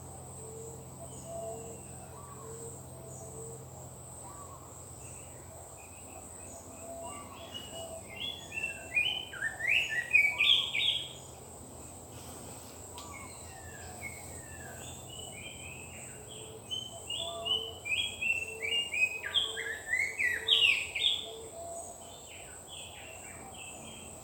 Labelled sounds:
Grey Whistler (Pachycephala simplex)
- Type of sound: song